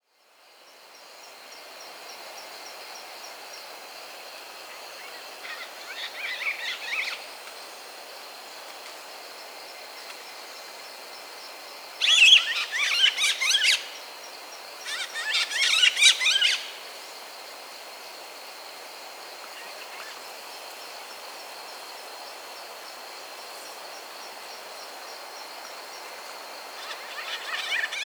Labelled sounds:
Large Cuckooshrike (Coracina macei)
- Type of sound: song
- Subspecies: siamensis
- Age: adult
- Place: Kirirom National Park (near Traeng Trayueng), Phnom Sruoch, Kampong Speu Province, Cambodia
- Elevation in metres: 650
- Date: 2023-09-17 08:00